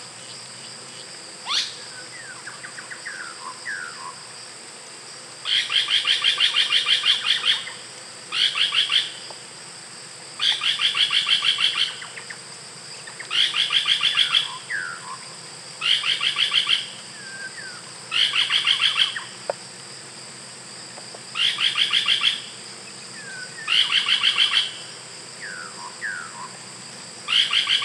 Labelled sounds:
Para Foliage-gleaner (Automolus paraensis)